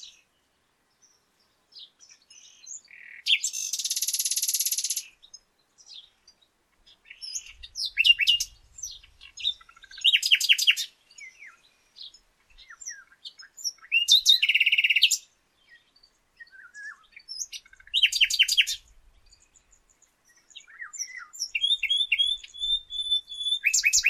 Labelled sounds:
Common Nightingale (Luscinia megarhynchos)
- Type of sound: song